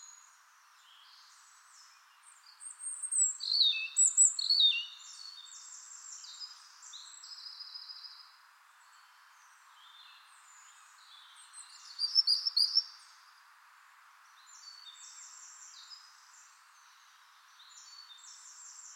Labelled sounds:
European Robin (Erithacus rubecula)
- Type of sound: song